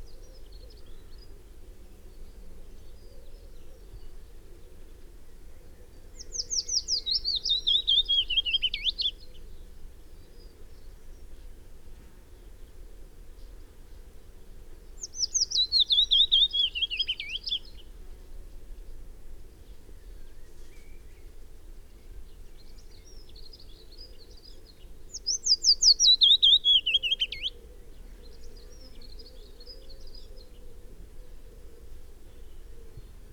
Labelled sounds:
Willow Warbler (Phylloscopus trochilus)
- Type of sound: song